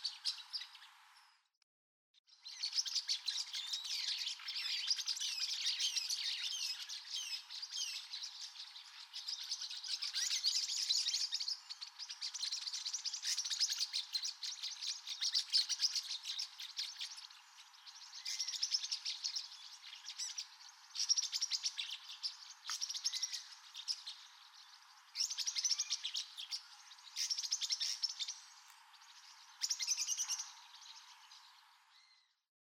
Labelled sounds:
Green-rumped Parrotlet (Forpus passerinus)